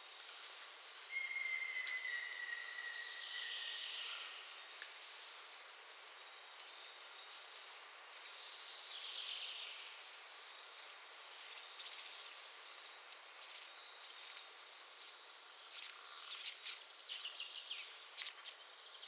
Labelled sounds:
Grey-headed Woodpecker (Picus canus)
- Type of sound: song